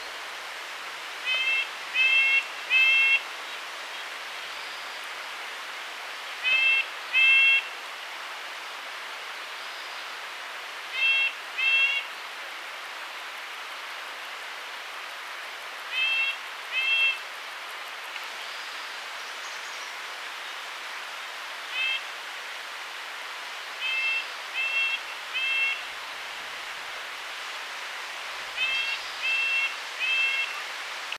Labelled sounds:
Red-breasted Nuthatch (Sitta canadensis)
- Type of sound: call